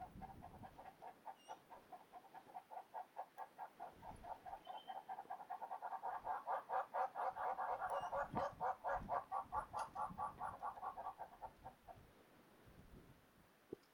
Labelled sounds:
Von der Decken's Hornbill (Tockus deckeni)
- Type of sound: song
- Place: Galdessa Camp, Tsavo East, Taita-Taveta County, Kenya
- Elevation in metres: 340
- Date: 2015-10-23 17:00